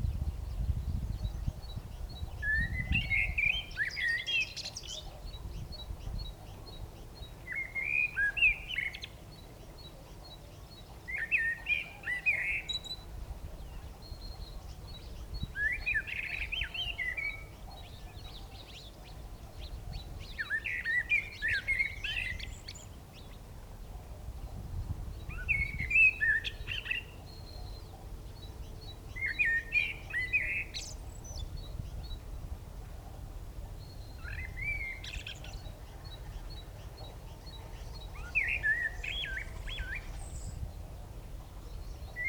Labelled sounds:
Common Blackbird (Turdus merula)
- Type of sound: song